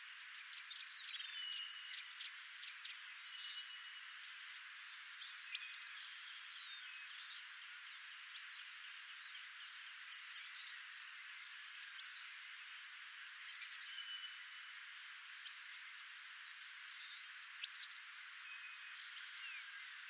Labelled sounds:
Grey-winged Inca Finch (Incaspiza ortizi)
- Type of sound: song
- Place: Hacienda Limon, Cajamarca, Peru
- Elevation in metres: 2000
- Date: 2015-06-17 08:00